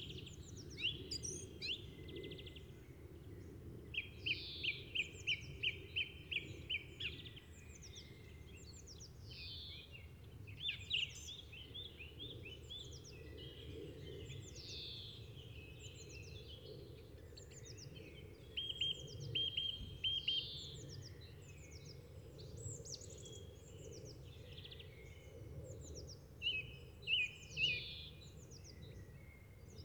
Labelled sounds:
Song Thrush (Turdus philomelos)
- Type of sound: song